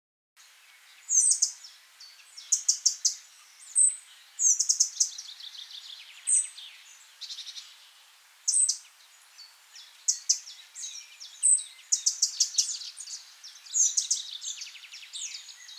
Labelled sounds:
Spotted Flycatcher (Muscicapa striata)
- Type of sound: alarm call
- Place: Ammerdamm Ost (near Fischen), Weilheim-Schongau, Oberbayern, Bayern, Germany
- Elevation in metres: 550
- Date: 2014-06-22 06:55
- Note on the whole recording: a little group in a big Willow Tree, adults with fledged young ones, excited